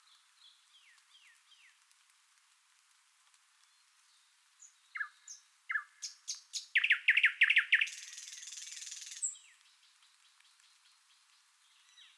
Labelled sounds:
Thrush Nightingale (Luscinia luscinia)
- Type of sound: song